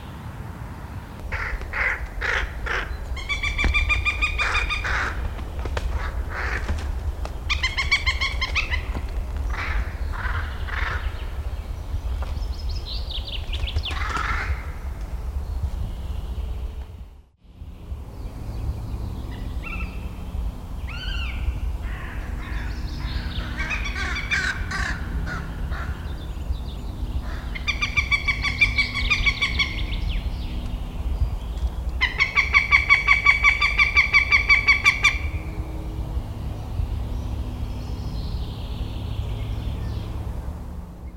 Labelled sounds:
Northern Goshawk (Accipiter gentilis)
- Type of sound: calls